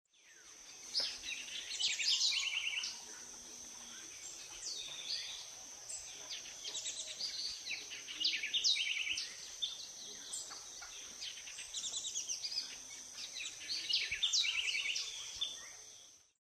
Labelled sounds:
House Wren (Troglodytes aedon)
- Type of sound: song
- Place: La Flor/El rama, Nicaragua
- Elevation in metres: 0